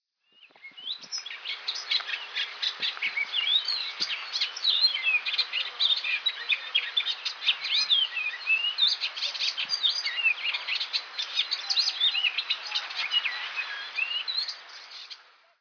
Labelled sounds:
Eastern Olivaceous Warbler (Iduna pallida)
- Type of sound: song
- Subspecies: elaeica
- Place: Montalbano Jonico, Matera, Basilicata, Italy
- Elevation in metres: 140
- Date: 2009-05-17 07:30